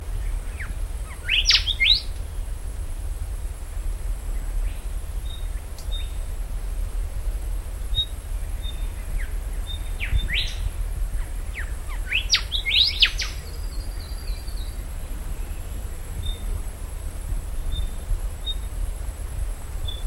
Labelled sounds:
Mangrove Golden Whistler (Pachycephala melanura)
- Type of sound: song
- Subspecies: spinicaudus
- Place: Serayu Island, Freeport, Papua, Indonesia
- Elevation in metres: 0
- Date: 1997-02-13 12:30